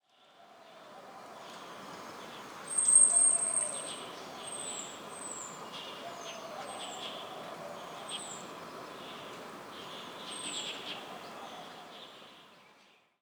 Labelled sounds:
Japanese Tit (Parus minor)
- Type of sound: alarm call, call
- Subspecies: minor
- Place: Tianlin Community, Shanghai, China
- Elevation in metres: 10
- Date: 2023-03-21 07:21